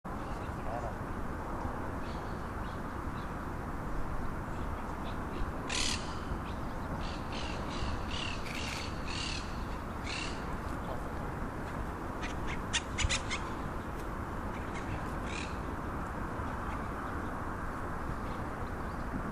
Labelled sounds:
Monk Parakeet (Myiopsitta monachus)
- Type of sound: call, flight call
- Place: parque del alamillo, sevilla, andalucía, Spain
- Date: 2014-11-10